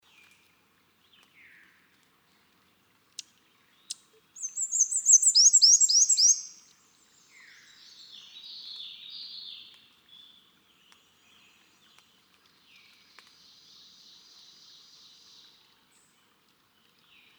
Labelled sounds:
Black-and-white Warbler (Mniotilta varia)
- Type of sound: song
- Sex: male
- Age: adult
- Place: Lancy Brook Wetlands Brookline / Mason, Hillsborough County, New Hampshire, United States
- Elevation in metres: 110
- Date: 2020-06-03 10:30